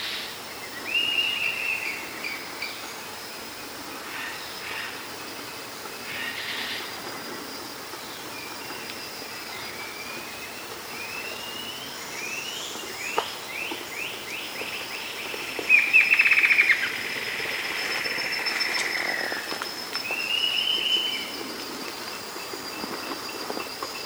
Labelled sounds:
Rufous-margined Antwren (Herpsilochmus rufimarginatus)